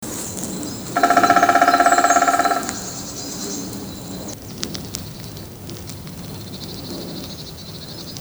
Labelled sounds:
Black Woodpecker (Dryocopus martius)
- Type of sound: drumming
- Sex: female
- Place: Driebergen-Rijsenburg, Utrechtse Heuvelrug, Utrecht, Netherlands
- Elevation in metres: 10
- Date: 2018-02-19 15:00
- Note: Two birds present around nesting tree, the drumming of female recorded